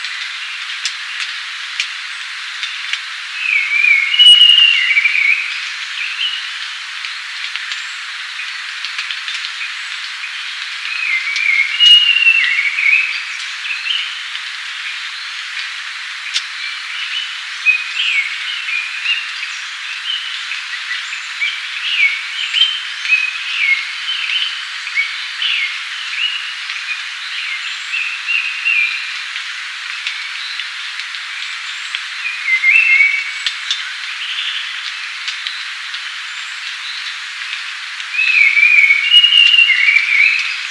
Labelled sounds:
Orange Ground Thrush (Geokichla gurneyi)
- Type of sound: song
- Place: Nyumbanitu, Udzungwa Mts, Iringa Region, Tanzania
- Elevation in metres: 1530
- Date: 1992-03-28 06:30
- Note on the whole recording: Same individual as previous - though now an answering individual in the background (very weak). Just after half way through the recording the bird starts to "experiment" or mimic other species (non recognizable)